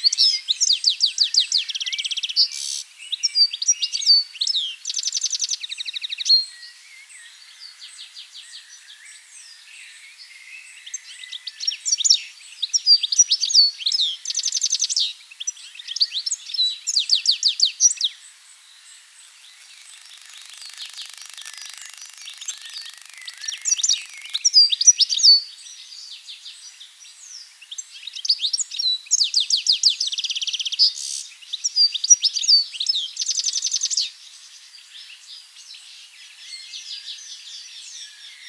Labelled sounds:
European Goldfinch (Carduelis carduelis)
- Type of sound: song